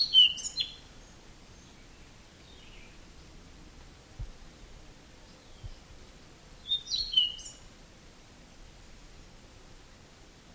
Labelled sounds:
Orange-billed Nightingale-Thrush (Catharus aurantiirostris)
- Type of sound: song
- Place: Ocaña, Agua de la Virgen, Cerro de la virgen, Norte de Santander, Colombia
- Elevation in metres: 1600
- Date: 2005-07-30 6:55